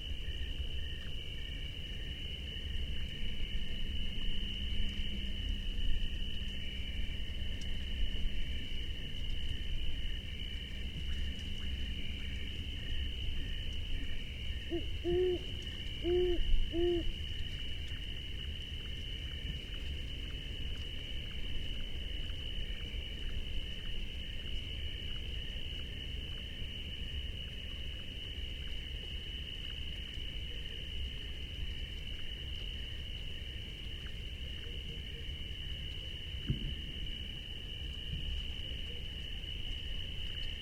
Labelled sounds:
Great Horned Owl (Bubo virginianus)
- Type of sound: song